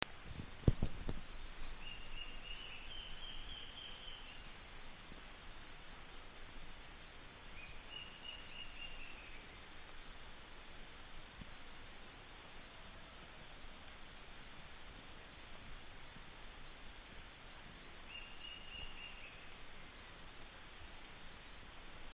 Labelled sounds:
Parker's Antbird (Cercomacroides parkeri)
- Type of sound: song
- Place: Honduras Alto, El Carmen, Serrania de los Yariguies, Colombia
- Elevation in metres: 1600